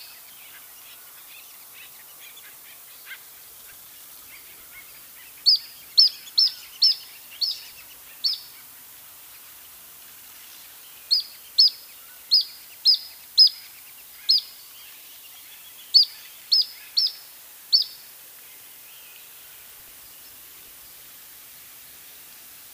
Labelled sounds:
Pygmy Nuthatch (Sitta pygmaea)